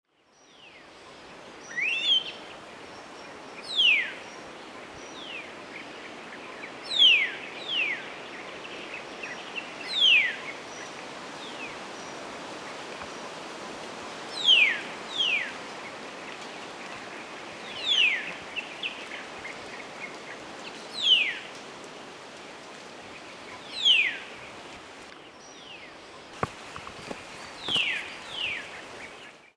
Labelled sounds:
Waller's Starling (Onychognathus walleri)
- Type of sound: call
- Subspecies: elgonensis
- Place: Lembus Central, Eldama Ravine, Baringo County, Kenya
- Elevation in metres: 2500
- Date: 2020-03-11 12:00